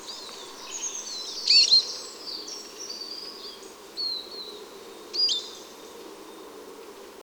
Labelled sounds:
Eurasian Siskin (Spinus spinus)
- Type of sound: call
- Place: Prerow, Mecklenburg-Vorpommern, Germany
- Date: 2016-09-27